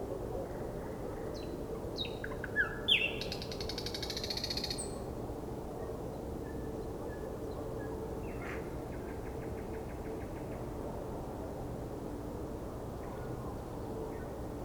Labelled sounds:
Thrush Nightingale (Luscinia luscinia)
- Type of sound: song